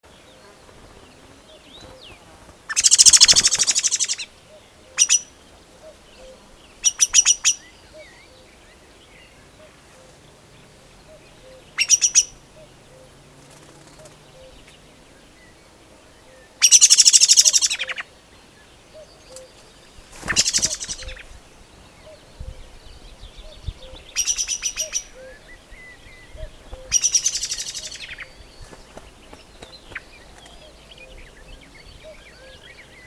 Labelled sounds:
Common Blackbird (Turdus merula)
- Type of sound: alarm call
- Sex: male
- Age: adult
- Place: Embulatovo, Buinsky District, Republic of Tatarstan, Russian Federation
- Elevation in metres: 90
- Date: 2023-06-17 05:00